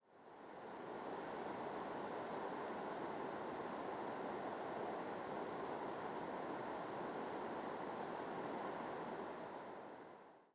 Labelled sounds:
Spotted Flycatcher (Muscicapa striata)
- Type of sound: nocturnal flight call
- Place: Hällögern; Västerbotten, Sweden
- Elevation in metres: 0
- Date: 2023-08-27 00:30